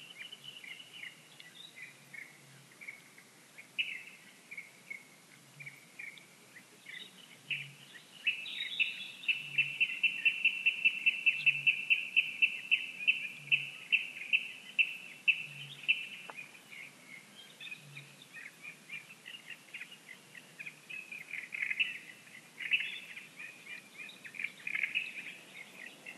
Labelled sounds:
Water Rail (Rallus aquaticus)
- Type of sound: song